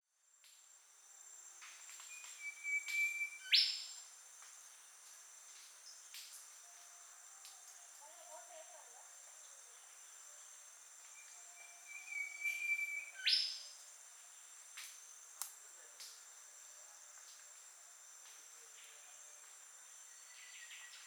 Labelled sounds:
Mangrove Whistler (Pachycephala cinerea)
- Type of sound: song
- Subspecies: cinerea
- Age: adult
- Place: Wright Myo, South Andaman (near Wright Myo RV), Andaman and Nicobar Islands, India
- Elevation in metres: 0
- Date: 2022-12-12 14:30